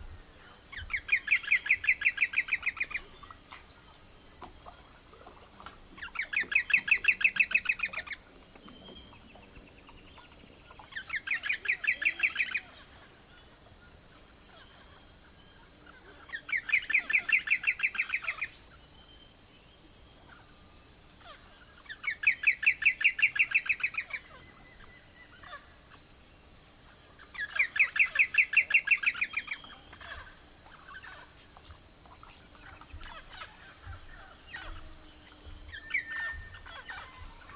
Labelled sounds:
Dusky Antbird (Cercomacroides tyrannina)